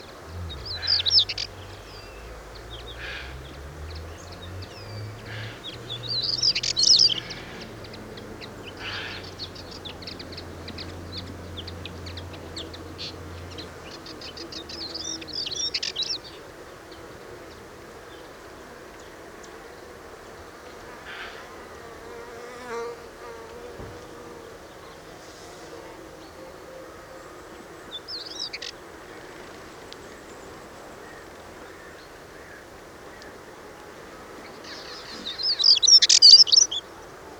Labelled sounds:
European Stonechat (Saxicola rubicola)
- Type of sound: song
- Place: Aghione, Haute-Corse, Corse, France
- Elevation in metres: 70
- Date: 2021-03-01 10:30